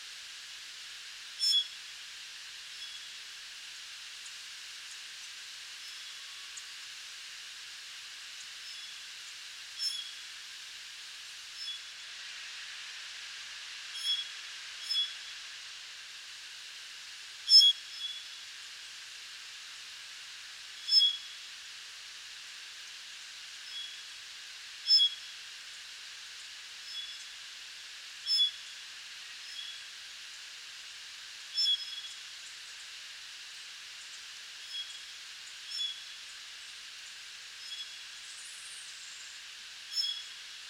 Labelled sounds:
Brown-backed Solitaire (Myadestes occidentalis)
- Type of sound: call
- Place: Аројо Секо, Xico, Veracruz, Mexico
- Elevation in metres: 1400
- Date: 2021-01-18 08:30